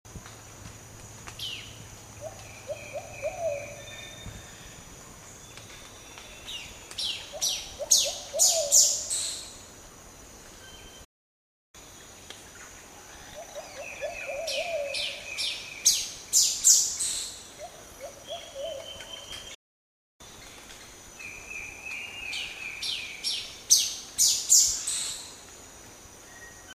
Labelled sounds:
Golden-headed Manakin (Ceratopipra erythrocephala)
- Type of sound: song
- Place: camp Aya, Trinité Nature Reserve, French Guiana
- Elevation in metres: 120
- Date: 2007-10-14 07:30
- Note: delay before last song shortened